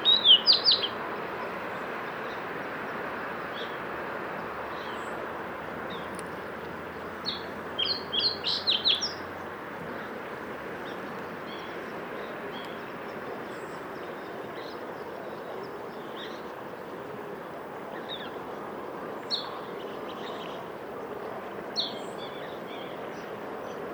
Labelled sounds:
Sooty Fox Sparrow (Passerella unalaschcensis)
- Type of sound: song